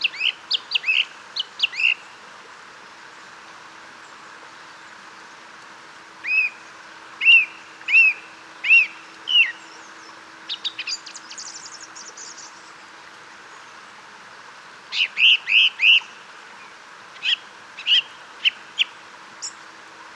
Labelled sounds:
Song Thrush (Turdus philomelos)
- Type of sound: song